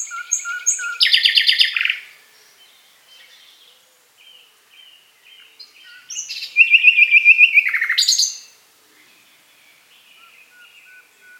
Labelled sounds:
Common Nightingale (Luscinia megarhynchos)
- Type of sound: song